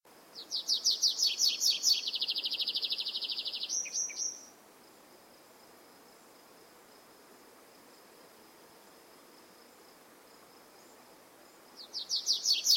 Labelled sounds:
Tree Pipit (Anthus trivialis)
- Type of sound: song
- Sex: male
- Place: Quinçay, Vienne, Poitou-Charentes, France
- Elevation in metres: 140
- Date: 2011-05-30 10:30